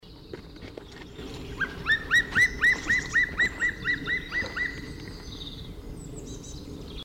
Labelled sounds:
Black Woodpecker (Dryocopus martius)
- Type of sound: drumming, song
- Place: Haaksbergen, Haaksbergen, Overijssel, Netherlands
- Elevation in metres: 30
- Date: 2019-03-19 09:56